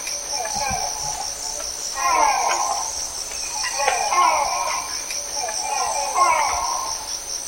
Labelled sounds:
Rufous Hornbill (Buceros hydrocorax)
- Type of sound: call
- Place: PICOP, Bislig, Mindanao, Philippines
- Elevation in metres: 160
- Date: 2015-01-23 16:00